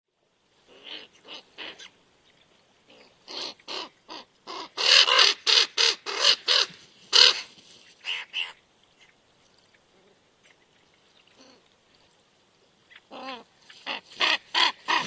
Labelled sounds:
Northern Raven (Corvus corax)
- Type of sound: call
- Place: Metsküla rand, Lääneranna vald, Lääne maakond, Estonia
- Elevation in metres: 0
- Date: 2017-11-12 08:08
- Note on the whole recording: Quarrelling over food. The calls at 00:07:50 are Magpie. Recorded from webcam Metsküla, Lihula vald, Laane, Estonia